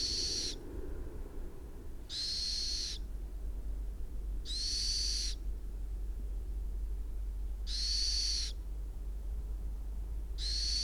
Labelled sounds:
Little Owl (Athene noctua)
- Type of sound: call
- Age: juvenile
- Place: Ryedale District (near Helperthorpe), North Yorkshire, England, United Kingdom
- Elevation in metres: 70
- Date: 2017-07-17 22:44
- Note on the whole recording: Little owl calls ... two fledglings and adult ... not filtered ... parabolic ... background noise